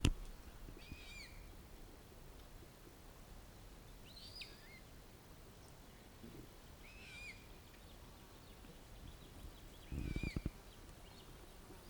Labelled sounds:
Eurasian Coot (Fulica atra)
- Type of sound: call
- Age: juvenile
- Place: Arrondissement de Beaune (near Thoisy-le-Désert), Côte-d'Or, Bourgogne-Franche-Comté, France
- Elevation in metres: 380
- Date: 2021-09-08 14:00